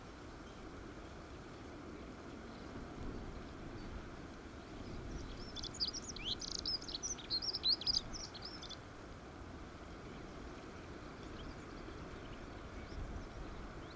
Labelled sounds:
Dunnock (Prunella modularis)
- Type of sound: song
- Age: adult
- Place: Goulien, Finistère, Bretagne, France
- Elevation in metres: 80
- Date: 2021-03-28 11:00